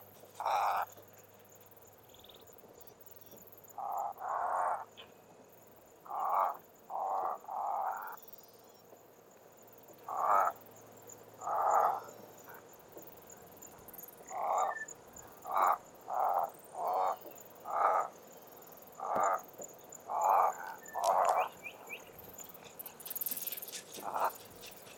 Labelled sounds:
Cape Crow (Corvus capensis)
- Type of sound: call
- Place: Makhanda Aerodrome (near Grahamstown), Western District, Eastern Cape, South Africa
- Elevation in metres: 650
- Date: 2021-03-21 08:30